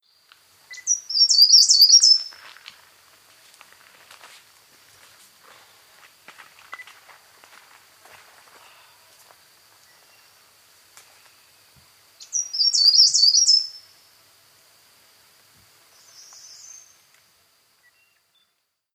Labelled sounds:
Hainan Leaf Warbler (Phylloscopus hainanus)
- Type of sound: song
- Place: Jianfengling, Hainan, China
- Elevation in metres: 1000
- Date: 2018-12-07 11:00